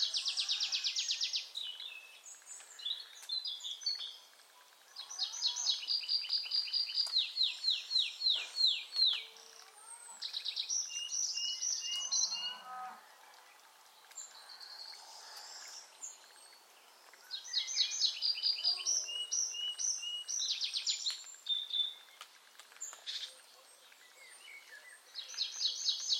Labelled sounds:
Tree Pipit (Anthus trivialis)
- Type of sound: song